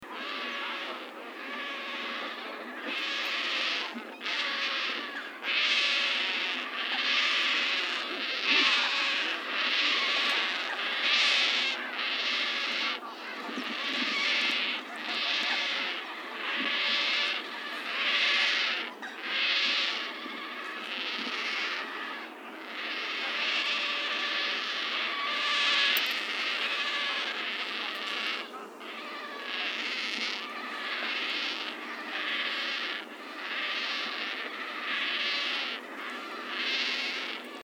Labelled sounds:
Painted Stork (Mycteria leucocephala)
- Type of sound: begging call, call
- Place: Sultanpur Bird Sanctuary, India
- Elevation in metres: 220
- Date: 2013-01-20 08:15